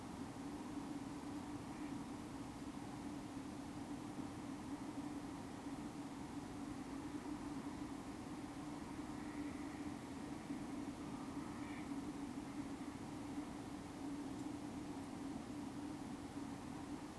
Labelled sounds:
Grey Heron (Ardea cinerea)
- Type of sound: flight call
- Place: Sint-Niklaas Prinses J. Charlottelaan (near Sint-Niklaas), Oost-Vlaanderen, Vlaanderen, Belgium
- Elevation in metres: 20
- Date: 2018-09-19 00:30
- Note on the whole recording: call loudest at 0:45